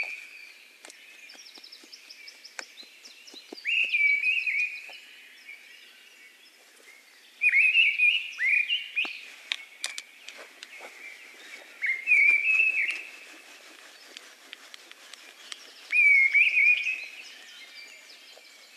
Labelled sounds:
Mistle Thrush (Turdus viscivorus)
- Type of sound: song